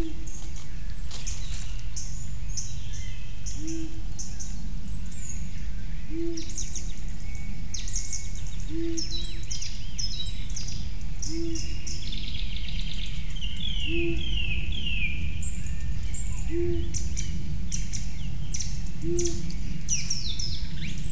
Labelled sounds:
Long-eared Owl (Asio otus)
- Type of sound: song